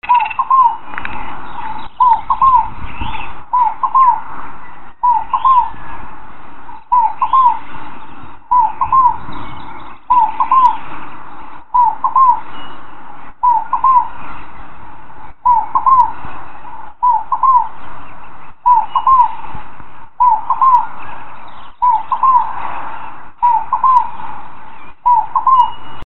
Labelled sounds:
Scaled Dove (Columbina squammata)
- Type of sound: song
- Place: La Vela De Coro (near Tatarata), Colina, Falcón, Venezuela
- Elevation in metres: 40
- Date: 2018-03-28 09:00